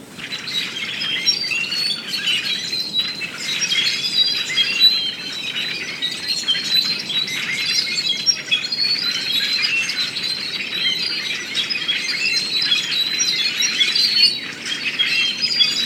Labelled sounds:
Rusty Blackbird (Euphagus carolinus)